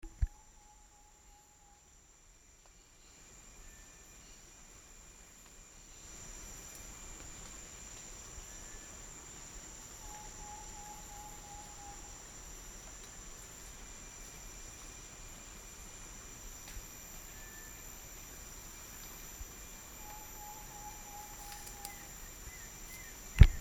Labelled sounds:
Thrush-like Antpitta (Myrmothera campanisona)
- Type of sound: song
- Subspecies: modesta
- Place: La Macarena, Meta, Colombia
- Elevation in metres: 260
- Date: 2021-05-09 10:00